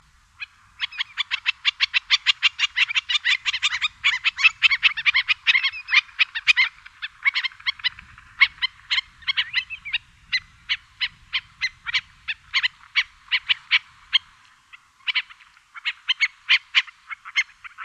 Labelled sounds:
Black-necked Stilt (Himantopus mexicanus)
- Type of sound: call
- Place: Laguna Paraiso, Lima, Peru
- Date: 2008-07-23 12:00
- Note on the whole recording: ID certainty 100%. (Archiv. tape 531 side A track 86 seq. A)